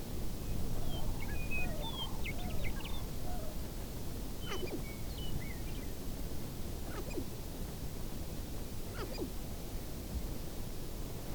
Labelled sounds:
Sharp-tailed Grouse (Tympanuchus phasianellus)